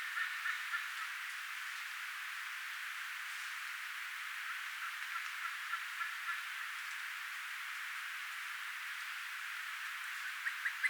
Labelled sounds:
Crowned Hornbill (Lophoceros alboterminatus)
- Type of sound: song